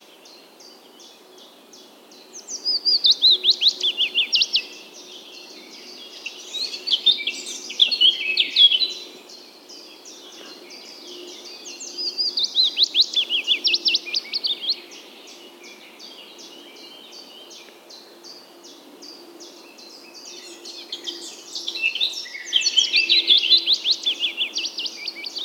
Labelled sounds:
Willow Warbler (Phylloscopus trochilus)
- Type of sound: song
- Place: Augsburg, Siebentischwald, (NoBa), Germany
- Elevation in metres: 500
- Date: 2014-05-31 09:30